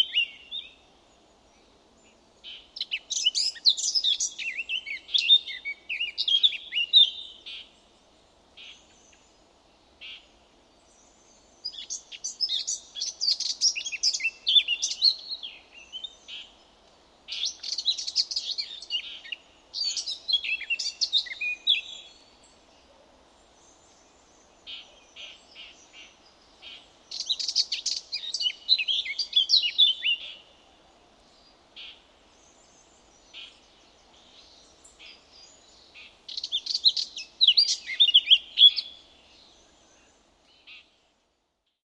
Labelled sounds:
Eurasian Blackcap (Sylvia atricapilla)
- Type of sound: song